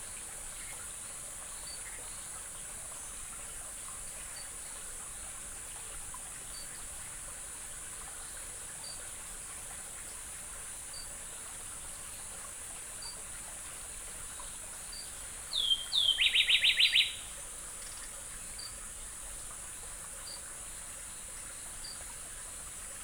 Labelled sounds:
White-breasted Wood Wren (Henicorhina leucosticta)
- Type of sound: song